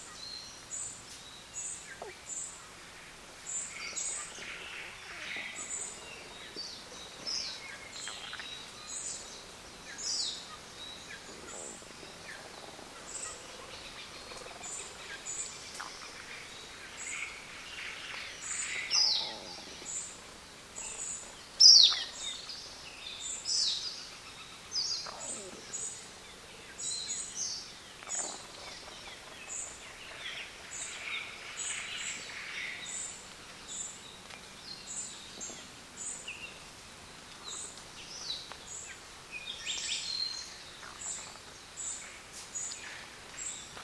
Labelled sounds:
Apapane (Himatione sanguinea)
- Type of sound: song